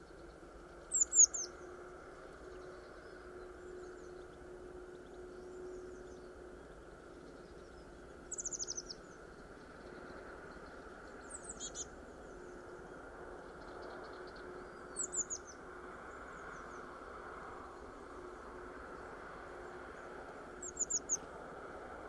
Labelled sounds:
Eurasian Blue Tit (Cyanistes caeruleus)
- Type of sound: call
- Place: Hyères, Var, Provence-Alpes-Côte d'Azur, France
- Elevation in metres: 0
- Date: 2017-11-02 10:00